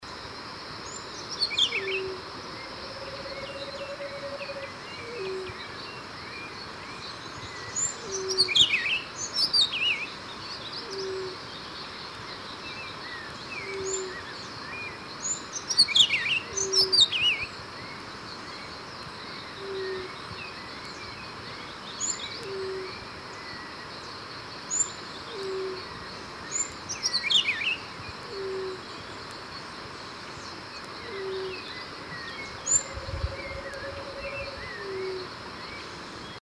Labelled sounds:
Buff-throated Saltator (Saltator maximus)
- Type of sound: song
- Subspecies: maximus
- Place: AM Ecuador Loja: Celica mts: E Alamor: Tierra Colorada
- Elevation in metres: 1650
- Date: 1991-02-10